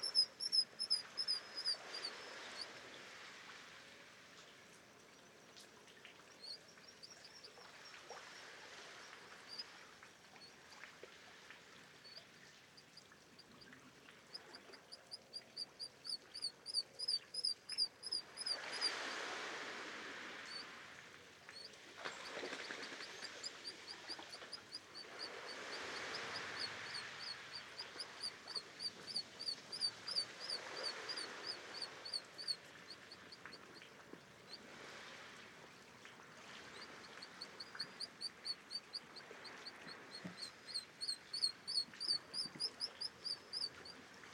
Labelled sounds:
Black Guillemot (Cepphus grylle)